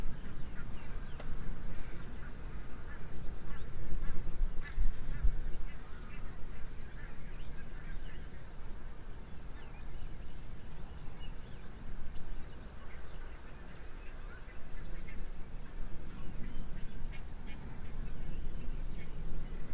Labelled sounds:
Barnacle Goose (Branta leucopsis)
- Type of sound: call
- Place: Hütte zur Vogelbeobachtung (near Reußenköge), Schleswig-Holstein, Germany
- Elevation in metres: 0
- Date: 2021-05-10 12:20
- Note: Olympus LS-P2 - recording not modified. Recorded at lowlands exposed to tidal influence